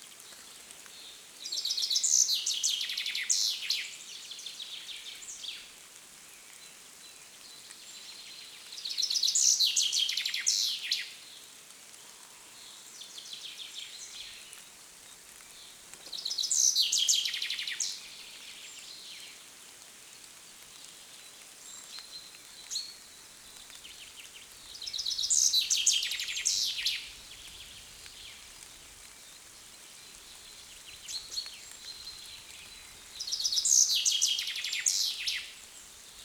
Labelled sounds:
Common Chaffinch (Fringilla coelebs)
- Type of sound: song